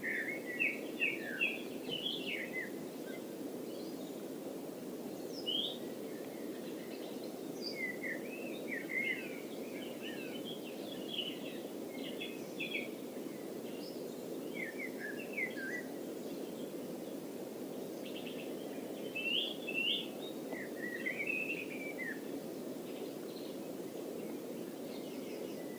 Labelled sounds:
Common Blackbird (Turdus merula)
- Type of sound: song